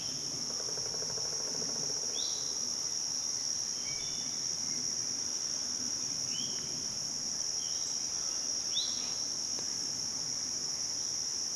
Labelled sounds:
Pileated Woodpecker (Dryocopus pileatus)
- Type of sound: drumming
- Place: Marshall Township (near Wexford), Allegheny County, Pennsylvania, United States
- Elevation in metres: 380
- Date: 2011-08-06 08:30
- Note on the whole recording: Not modified. State Game Land No 203, but no exact coordinates